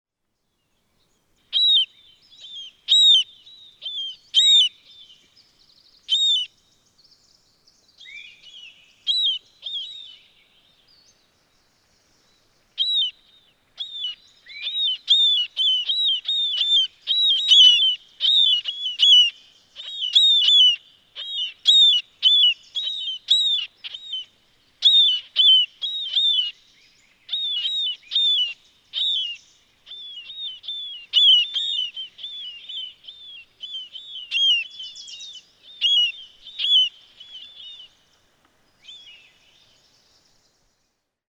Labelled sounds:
Marbled Murrelet (Brachyramphus marmoratus)
- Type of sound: call
- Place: Redwood National and State Parks (near Orick), Humboldt County, California, United States
- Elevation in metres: 50
- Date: 2020-05-26 06:30
- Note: Calls from three birds flying over and around the redwoods at dawn